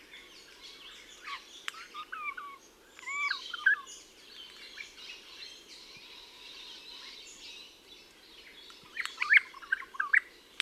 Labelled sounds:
Regent Honeyeater (Anthochaera phrygia)